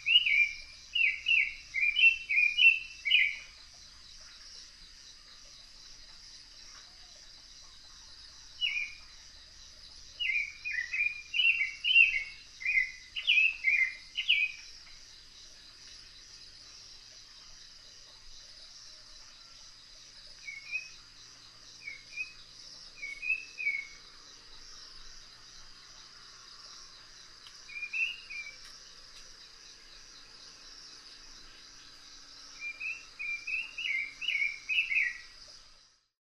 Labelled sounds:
African Thrush (Turdus pelios)